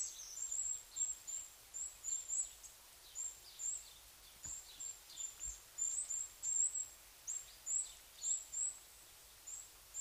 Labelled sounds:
Common Firecrest (Regulus ignicapilla)
- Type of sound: call